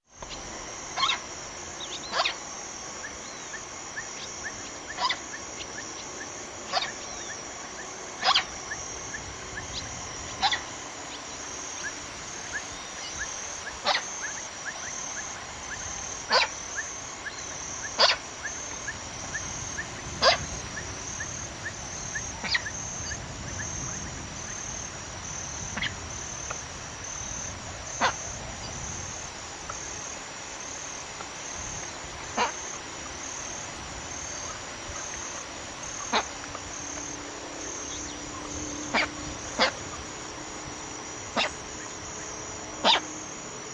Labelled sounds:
Spotted Rail (Pardirallus maculatus)
- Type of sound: call
- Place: Tarapoto, San Martín, Peru
- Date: 2008-01-01 18:45
- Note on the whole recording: ID certainty 100%. (Archiv. tape 524 side A track 163 seq. A)